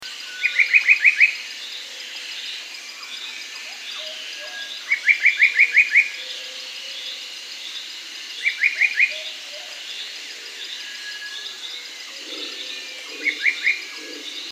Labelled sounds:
White-eyed Attila (Attila bolivianus)
- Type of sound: song
- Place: Oceania, Madre de Dios, Peru
- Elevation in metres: 250
- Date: 2009-10-30 08:00